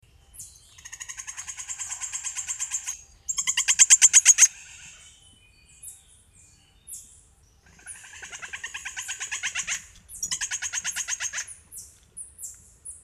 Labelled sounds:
Powerful Woodpecker (Campephilus pollens)
- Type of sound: call
- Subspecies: pollens
- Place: Bellavista, Pichincha, Ecuador
- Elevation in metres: 2200
- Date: 2010-07-27 09:30